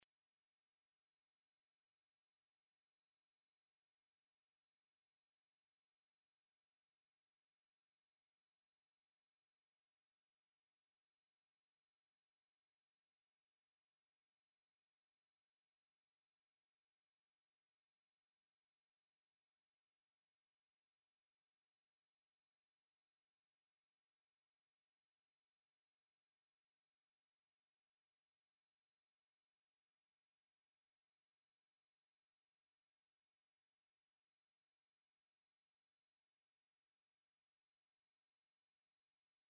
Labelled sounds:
Pectoral Sparrow (Arremon taciturnus)
- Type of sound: song
- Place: Bosque Camino Chagra II / Comunidad Guacamayo - Araracuara / Solano, Caqueta, Colombia
- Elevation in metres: 130
- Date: 2022-02-19 07:30